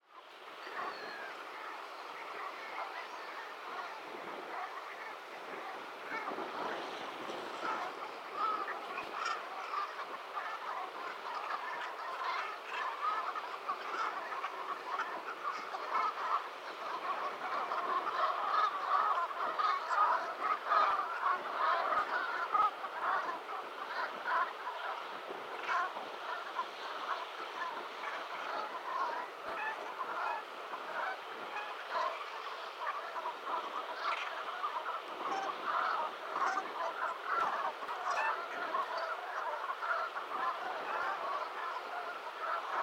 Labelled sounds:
Brant Goose (Branta bernicla)
- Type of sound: call, flight call
- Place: Gujan-Mestras, Gironde, Nouvelle-Aquitaine, France
- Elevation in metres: 0
- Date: 2021-02-27 15:00